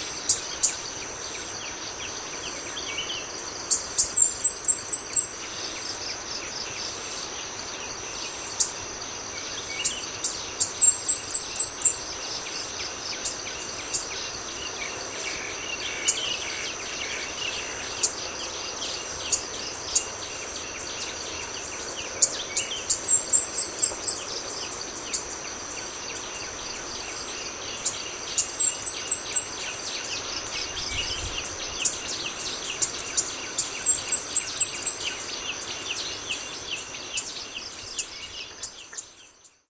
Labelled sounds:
Orange-bellied Flowerpecker (Dicaeum trigonostigma)
- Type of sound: song